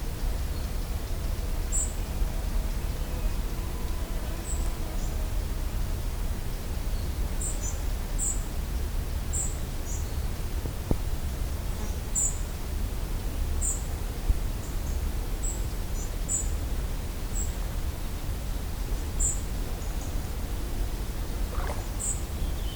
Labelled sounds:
Spotted Flycatcher (Muscicapa striata)
- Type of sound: call